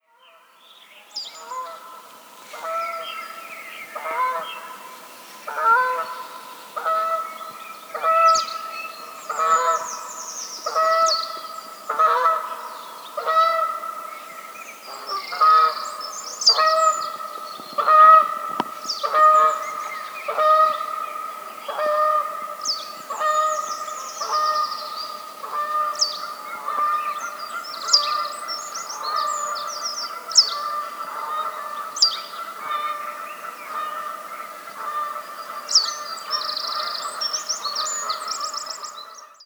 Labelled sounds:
Canada Goose (Branta canadensis)
- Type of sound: flight call
- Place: Medvastö, Kirkkonummi, Uusimaa, Finland
- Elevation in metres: 0
- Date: 2018-04-08 07:07